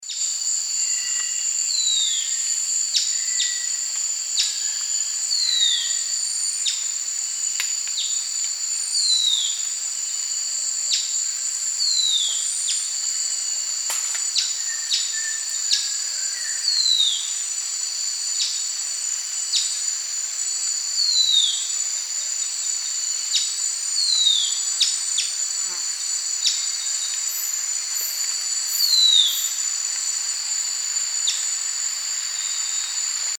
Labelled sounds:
White-plumed Antbird (Pithys albifrons)
- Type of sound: call, song
- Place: Explornapo Lodge, Rio Sucusari, Loreto, Peru
- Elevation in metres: 100
- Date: 2013-12-30 07:30